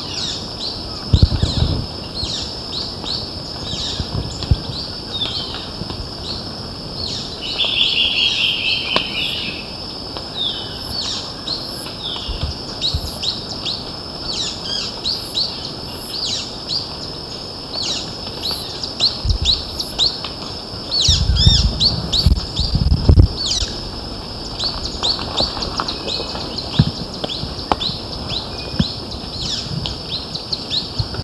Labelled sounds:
Slaty Antwren (Myrmotherula schisticolor)
- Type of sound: call